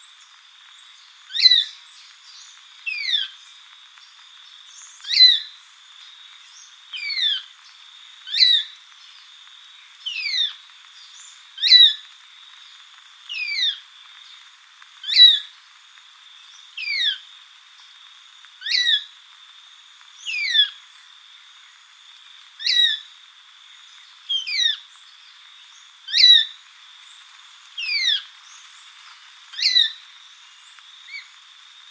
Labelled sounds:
Maranon Spinetail (Synallaxis maranonica)
- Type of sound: song
- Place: S04°52'22, 6'' W079°08'06, 4'' (road between Zumba and El Chorro), Ecuador
- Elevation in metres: 1200
- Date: 2015-01-08 14:30